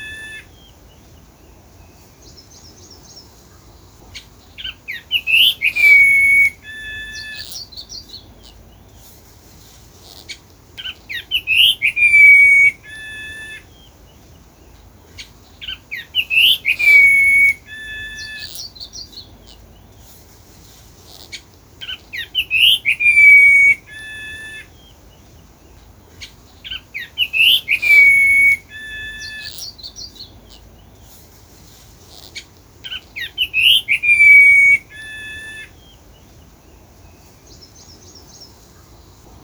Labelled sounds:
Rufous-headed Parrotbill (Psittiparus bakeri)
- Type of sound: call